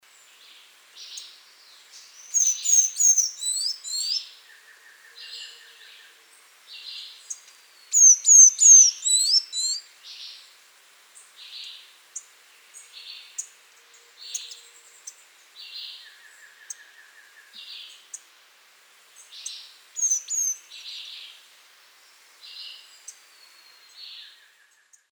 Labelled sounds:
Chestnut-headed Tanager (Thlypopsis pyrrhocoma)
- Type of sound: song,call
- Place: Sao Francisco de Paula, Brazil
- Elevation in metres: 960
- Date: 2002-11-27 08:48
- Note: Road to JosŽ Velho. Submontane forest. In low bracken